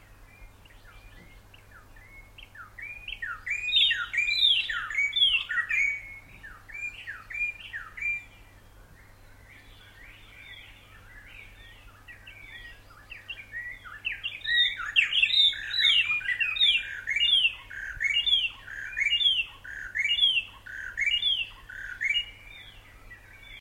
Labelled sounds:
White-browed Robin-Chat (Cossypha heuglini)
- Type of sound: song